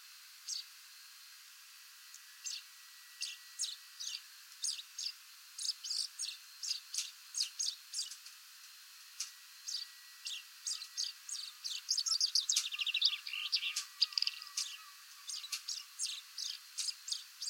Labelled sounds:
Common Chaffinch (Fringilla coelebs)